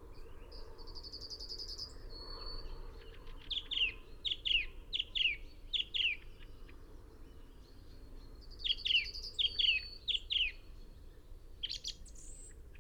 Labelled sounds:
Song Thrush (Turdus philomelos)
- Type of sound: song